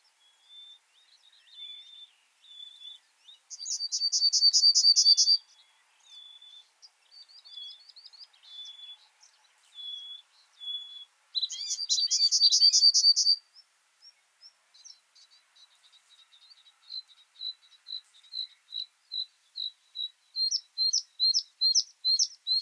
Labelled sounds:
Yellowhammer (Emberiza citrinella)
- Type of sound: song